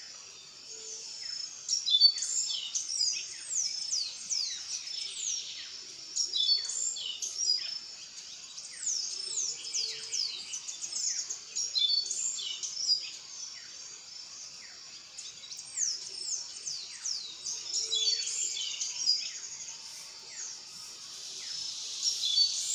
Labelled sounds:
Orange-billed Nightingale-Thrush (Catharus aurantiirostris)
- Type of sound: song